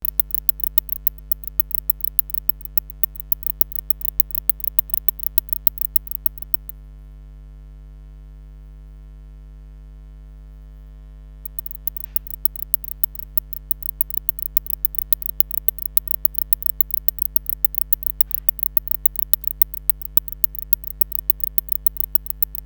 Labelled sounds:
Hvar Saw Bush-cricket (Barbitistes kaltenbachi)
- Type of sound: calling song
- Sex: male
- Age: adult
- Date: 2006-06-12
- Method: studio recording
- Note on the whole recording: original filename: BAKA0623.wav